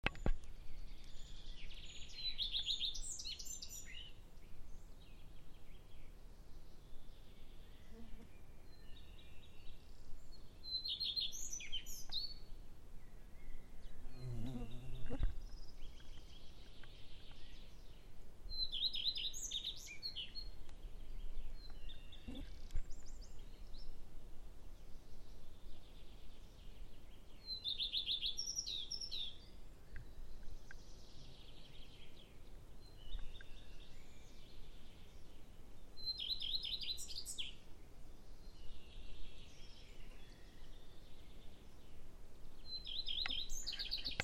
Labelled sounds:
Common Redstart (Phoenicurus phoenicurus)
- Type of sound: song
- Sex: male
- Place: near Truskaw, mazowieckie, Poland
- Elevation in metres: 0
- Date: 2015-06-12 06:30
- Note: coniferous forest, rare trees, pine trees above the age of 140 years